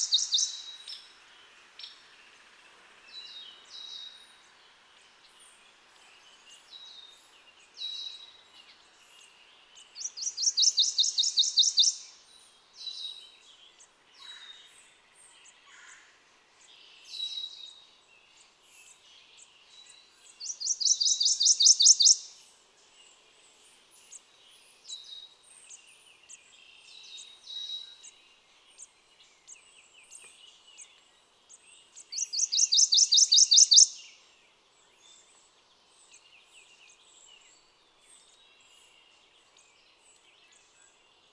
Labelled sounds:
Prothonotary Warbler (Protonotaria citrea)